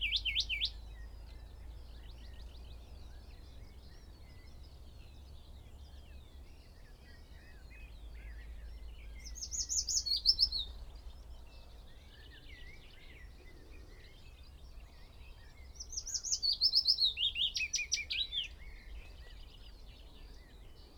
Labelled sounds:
Willow Warbler (Phylloscopus trochilus)
- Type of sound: song